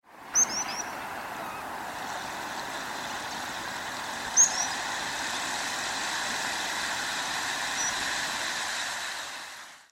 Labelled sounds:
Common Sandpiper (Actitis hypoleucos)
- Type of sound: flight call
- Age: adult
- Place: Estuário do Âncora, Caminha, Viana do Castelo, Portugal
- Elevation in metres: 0
- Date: 2022-12-03 10:29